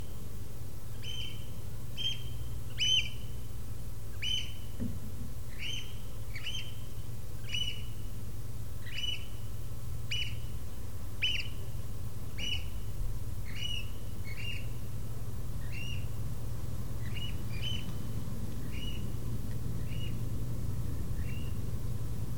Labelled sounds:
Eurasian Oystercatcher (Haematopus ostralegus)
- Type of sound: flight call, nocturnal flight call
- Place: Great Britain (near Hunmanby), North Yorkshire, England, United Kingdom
- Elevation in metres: 60
- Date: 2021-04-21 00:56